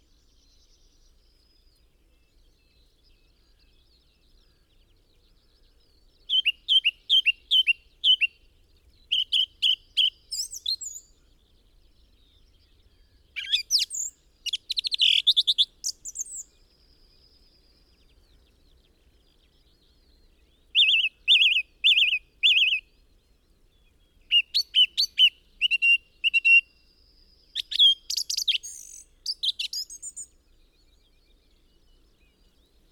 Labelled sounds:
Song Thrush (Turdus philomelos)
- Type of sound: song